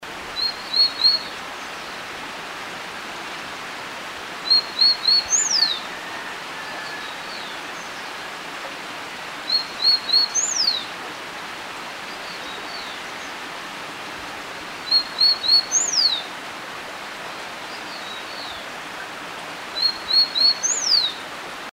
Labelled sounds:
Rufous-collared Sparrow (Zonotrichia capensis)
- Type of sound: call, song
- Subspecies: costaricensis
- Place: Sevegre Lodge, San Gerardo de Dota, Costa Rica
- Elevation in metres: 1200
- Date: 2012-06-30
- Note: got a bit of 'bean...bean' note you get from Euphonias